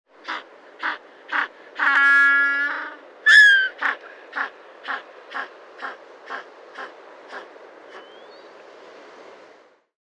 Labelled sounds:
African Penguin (Spheniscus demersus)
- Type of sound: call
- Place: Stone Point, Betty's Bay, Western Cape, South Africa
- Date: 2017-09-26 12:00